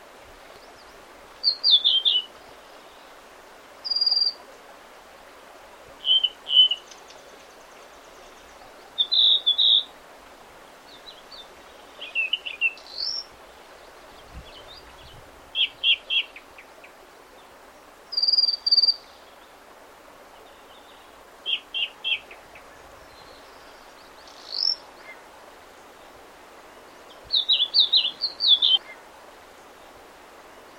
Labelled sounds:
Firethroat (Calliope pectardens)
- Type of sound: song